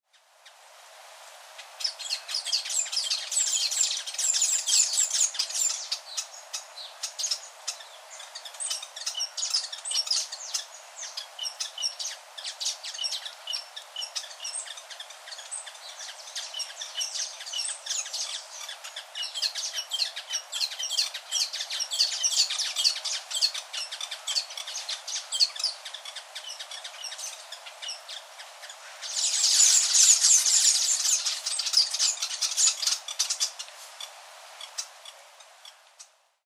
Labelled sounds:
Eastern Golden Weaver (Ploceus subaureus)
- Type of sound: call, song
- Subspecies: aureoflavus
- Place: Watamu, Kilifi County, Kenya
- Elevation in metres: 10
- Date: 2016-11-21 14:30
- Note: Calls of displaying males in hotel pond colony